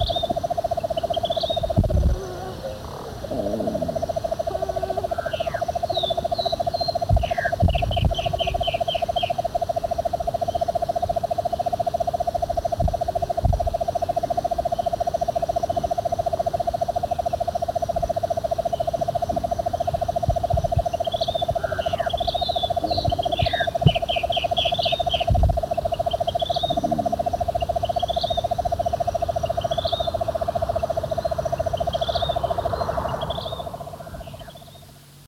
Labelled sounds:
Lesser Nighthawk (Chordeiles acutipennis)
- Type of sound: song